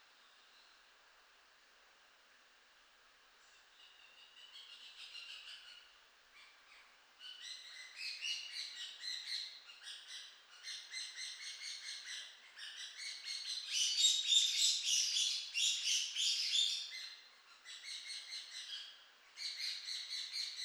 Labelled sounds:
White-collared Swift (Streptoprocne zonaris)
- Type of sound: song